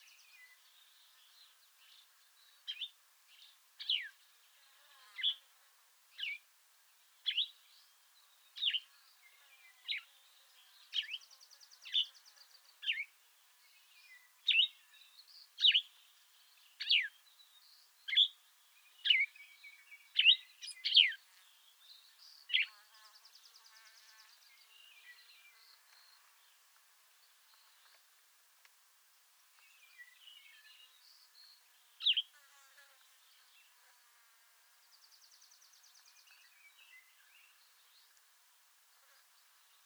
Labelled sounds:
Grey Vireo (Vireo vicinior)
- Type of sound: song